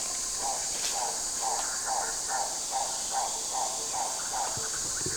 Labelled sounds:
Fischer's Turaco (Tauraco fischeri)
- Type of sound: song
- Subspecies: zanzibaricus
- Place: Unguja Ukuu (western part of Jozani NP_rarely visited_includes birds from just outside the forest), Tanzania
- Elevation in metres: 35
- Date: 2021-02-02 09:17